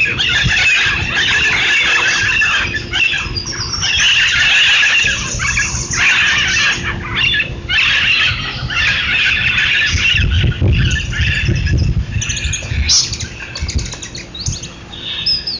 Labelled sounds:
Red-masked Parakeet (Psittacara erythrogenys)
- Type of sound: flight call